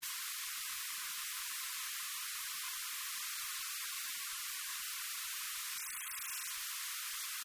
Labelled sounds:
Buff-winged Cinclodes (Cinclodes fuscus)
- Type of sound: call
- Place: Wetland Batuco, Batuco, Región Metropolitana, Chile
- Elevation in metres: 600
- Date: 2010-06-08 10:00
- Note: Churrete acanelado